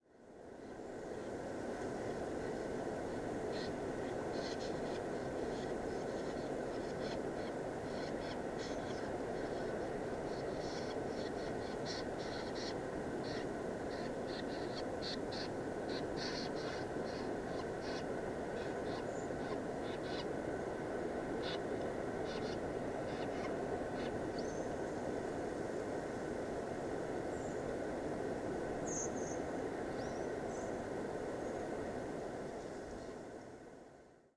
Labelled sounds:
Common Snipe (Gallinago gallinago)
- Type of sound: nocturnal flight call
- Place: Landsort, Nynäshamn Municipality, Stockholms län, Sweden
- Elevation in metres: 10
- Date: 2021-11-01 00:00
- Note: Small flock of Common Snipe migrating at night